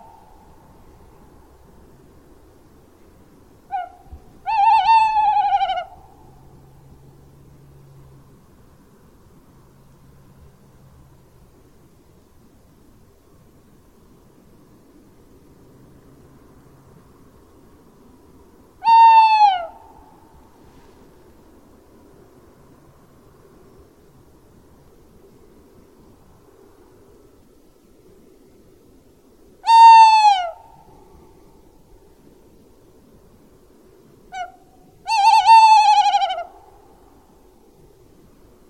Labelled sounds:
Tawny Owl (Strix aluco)
- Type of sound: song